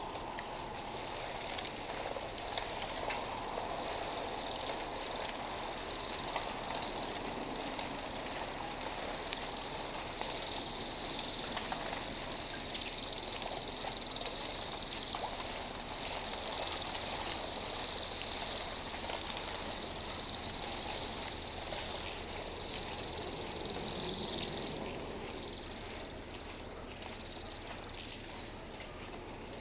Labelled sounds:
Bohemian Waxwing (Bombycilla garrulus)
- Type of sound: call
- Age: adult
- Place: Lagnö, Upplands-Bro, Stockholms län, Sweden
- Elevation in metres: 20
- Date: 2019-12-15 12:23
- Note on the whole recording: About 150 individuals